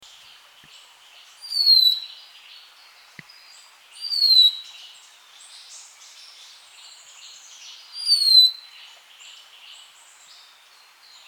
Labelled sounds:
Spot-throat (Modulatrix stictigula)
- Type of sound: call
- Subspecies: pressa
- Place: Vicongwa Camp area, Udzungwa NP, Iringa Region, Tanzania
- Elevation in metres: 1360
- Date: 2017-10-07 05:45